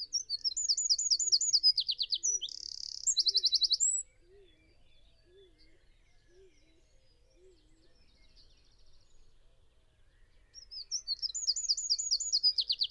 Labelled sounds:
Eurasian Wren (Troglodytes troglodytes)
- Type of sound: song